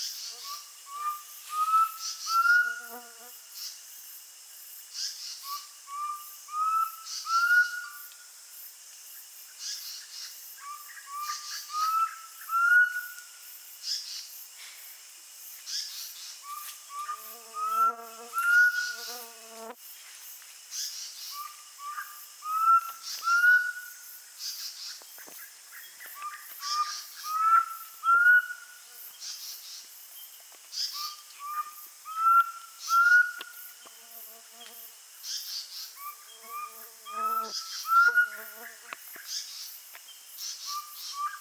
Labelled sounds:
Black Cuckoo (Cuculus clamosus)
- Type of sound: call